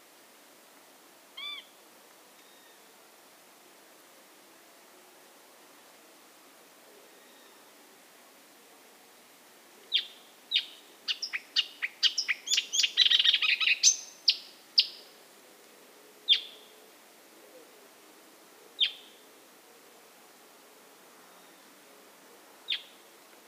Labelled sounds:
Marsh Warbler (Acrocephalus palustris)
- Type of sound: song